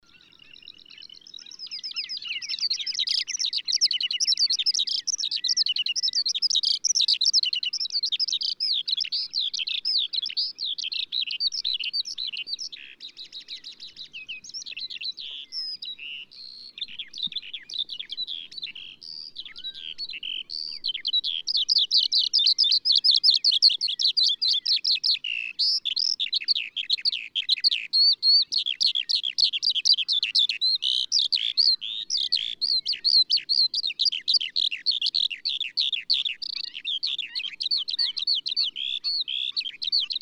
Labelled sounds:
Eurasian Skylark (Alauda arvensis)
- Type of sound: song
- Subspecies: kiborti
- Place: Terkhiin Tsagaan Nuur, Mongolia
- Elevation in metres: 2100
- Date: 2013-06-08 15:07